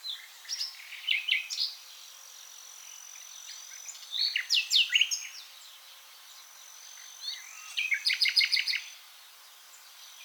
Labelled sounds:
Common Nightingale (Luscinia megarhynchos)
- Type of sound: song